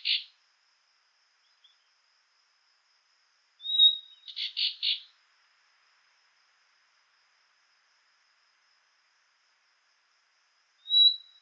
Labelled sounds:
White-crowned Robin-Chat (Cossypha albicapillus)
- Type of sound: song